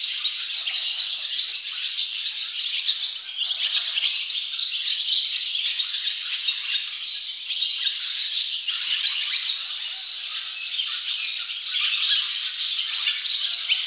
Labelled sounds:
Barn Swallow (Hirundo rustica)